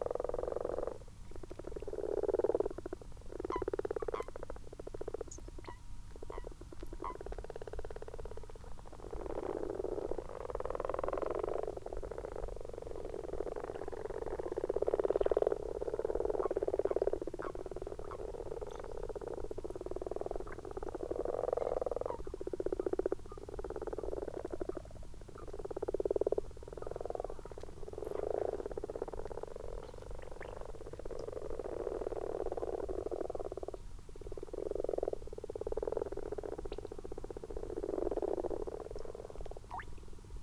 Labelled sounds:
Common Frog (Rana temporaria)
- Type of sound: advertisement call